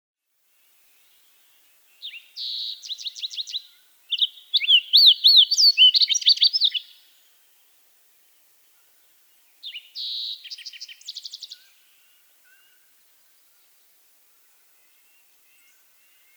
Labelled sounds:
Green-tailed Towhee (Pipilo chlorurus)
- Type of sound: song
- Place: Ellis Rd, Amador County, California, United States
- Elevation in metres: 1900
- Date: 2022-05-19 06:41